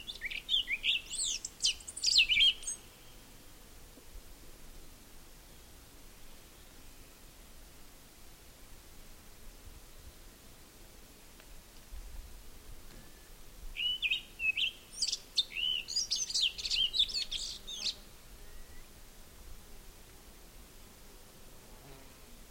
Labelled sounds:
Yellow-legged Thrush (Turdus flavipes)
- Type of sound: song